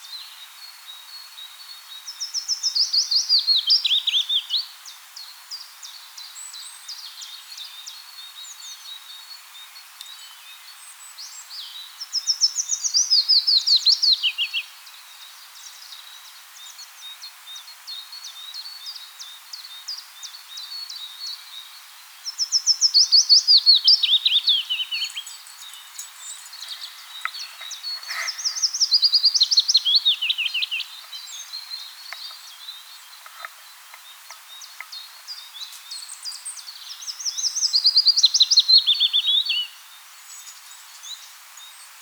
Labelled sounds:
Willow Warbler (Phylloscopus trochilus)
- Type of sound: song
- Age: adult
- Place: Haspelmoor, Oberbayern, Bayern, Germany
- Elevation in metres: 550
- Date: 2018-04-17 08:00